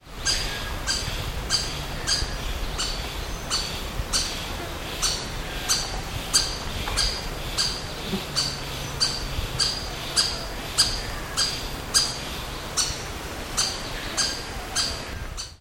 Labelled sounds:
Paradise Jacamar (Galbula dea)
- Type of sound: call
- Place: Rio Grande forest reserve, Bolívar, Venezuela
- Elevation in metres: 160
- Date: 2011-10-12 00:00